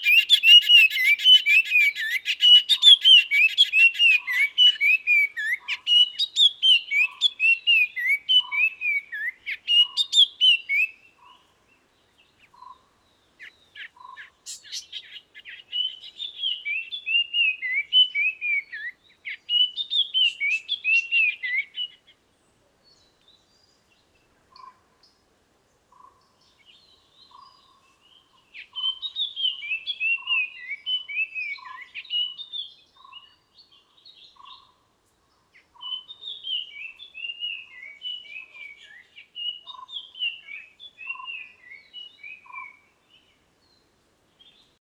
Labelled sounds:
Puff-throated Babbler (Pellorneum ruficeps)
- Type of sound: duet